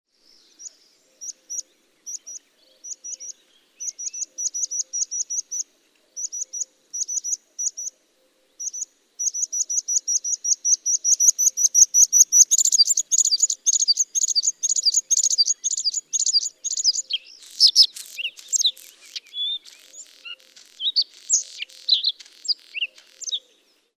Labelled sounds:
Bluethroat (Luscinia svecica)
- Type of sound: flight call, song, song in the flight
- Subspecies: svecica
- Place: Volyns'ka oblast, Ukraine
- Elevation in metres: 170
- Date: 2019-04-27 10:00